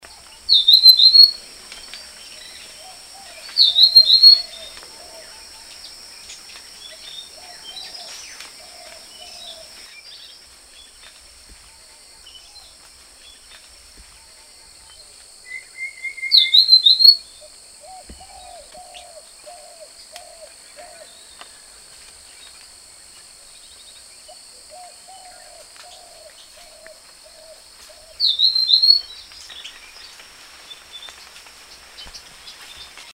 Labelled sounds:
Grey-headed Canary-flycatcher (Culicicapa ceylonensis)
- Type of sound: song
- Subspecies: calochrysea
- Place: India Tea plantation, Golaghat, Assam, India
- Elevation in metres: 80
- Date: 2012-11-25 14:30